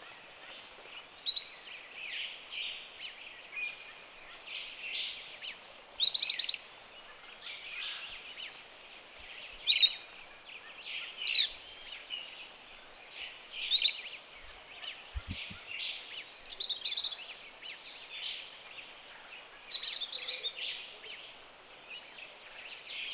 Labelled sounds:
Stolid Flycatcher (Myiarchus stolidus)
- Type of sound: call